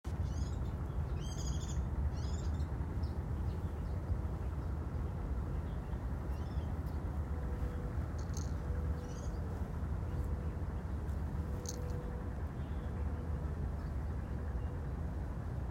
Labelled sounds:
Swinhoe's White-eye (Zosterops simplex)
- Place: Hong Kong, Southern District, Hong Kong Island, China
- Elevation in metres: 240
- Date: 2021-12-01 15:00
- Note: Audio not edited. Recorded at secondary woodland